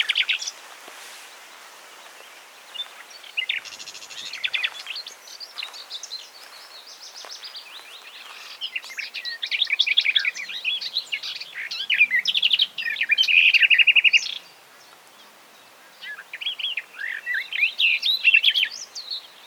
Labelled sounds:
Garden Warbler (Sylvia borin)
- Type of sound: song